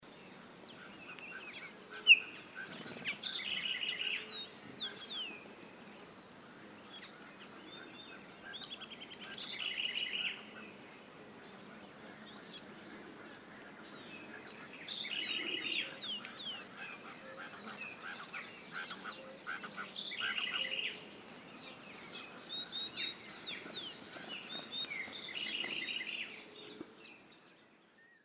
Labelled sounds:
Burnished-buff Tanager (Stilpnia cayana)
- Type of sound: call
- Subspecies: flava
- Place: Chapada Diamantina. Lençóis/Capão trail, Brazil
- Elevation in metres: 750
- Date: 2001-11-24 07:33
- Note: Cerrado and campo rupestre. Male on top of tree